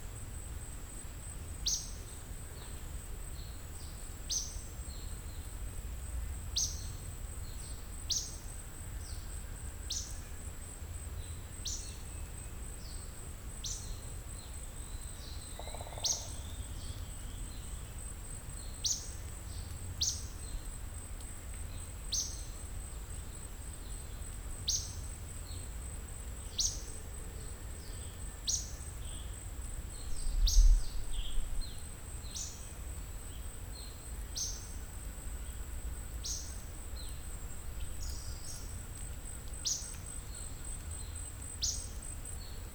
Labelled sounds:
Acadian Flycatcher (Empidonax virescens)
- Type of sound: call